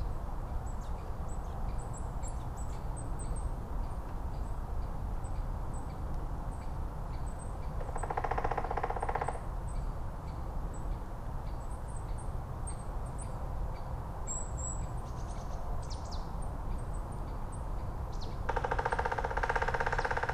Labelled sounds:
Black Woodpecker (Dryocopus martius)
- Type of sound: drumming